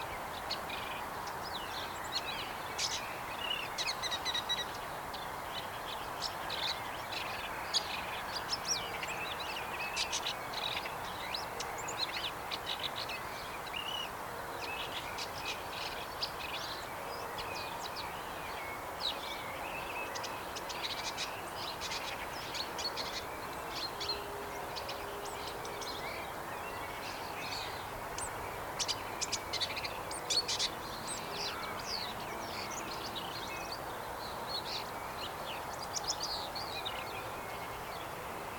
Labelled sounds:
Red-backed Shrike (Lanius collurio)
- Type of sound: song
- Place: Basel, Basel-Stadt, Basel-Stadt, Switzerland
- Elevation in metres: 360
- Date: 2020-05-08 08:30